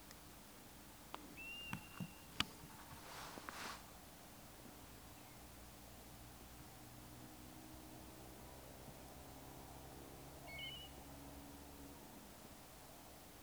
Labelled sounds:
European Golden Plover (Pluvialis apricaria)
- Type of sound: call
- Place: Broadland District (near Haveringland), Norfolk, England, United Kingdom
- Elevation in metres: 40
- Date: 2022-10-02 19:00
- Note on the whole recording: Recorded shortly after dusk by a cereal crop stubble field. Calm conditions, little cloud and quarter moon. No filtering but recording normalised to -3db. Appears to be at least 2 birds calling